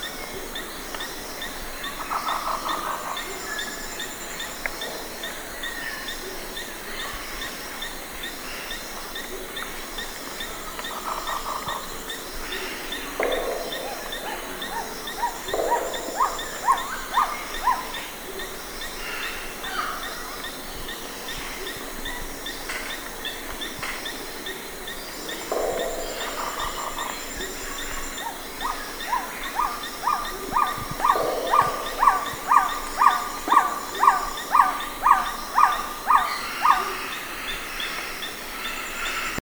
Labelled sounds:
Black-tailed Trogon (Trogon melanurus)
- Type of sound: canto